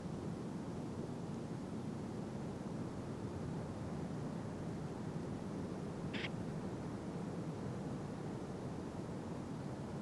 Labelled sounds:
Common Snipe (Gallinago gallinago)
- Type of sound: nocturnal flight call
- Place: Ballyvoge, Cork, County Cork, Ireland
- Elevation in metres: 50
- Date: 2022-02-09 00:08